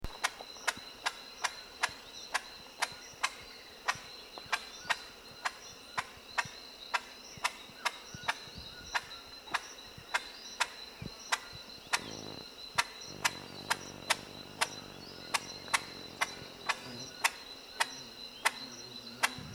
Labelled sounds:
Olive Oropendola (Psarocolius bifasciatus)
- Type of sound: call
- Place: Cristalino Jungle Lodge, MT, Brazil
- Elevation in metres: 260
- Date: 2013-09-18 07:00
- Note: Calling from deciduous forest on Serra Nova Trail